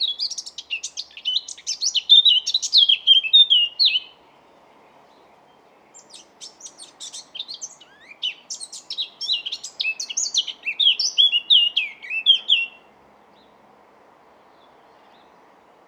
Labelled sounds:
Eurasian Blackcap (Sylvia atricapilla)
- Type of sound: song